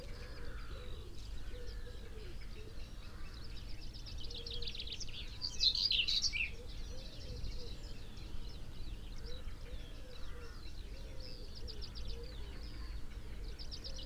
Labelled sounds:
Common Whitethroat (Curruca communis)
- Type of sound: song
- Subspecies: communis
- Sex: male
- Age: adult
- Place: Ryedale District (near Helperthorpe), North Yorkshire, England, United Kingdom
- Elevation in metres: 80
- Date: 2022-05-28 05:02
- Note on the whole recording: Whitethroat song ... xlr SASS on tripod to Zoom H5 ... unattended extended time edited recording ... background noise ... recorded close to chiffchaff nest ... melange of bird song